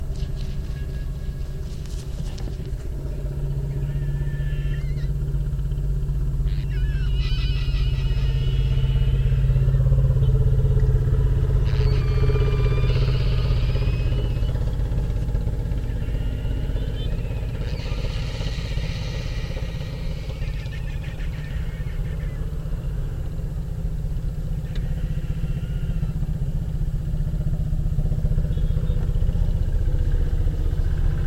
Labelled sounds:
White-rumped Vulture (Gyps bengalensis)
- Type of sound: begging call
- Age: juvenile
- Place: Bhavnagar (near Mahuva), Gujarat, India
- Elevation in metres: 40
- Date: 2024-03-14 10:30
- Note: around 20 bird was feeding on carcass one juvenile bird in particular was making this all sound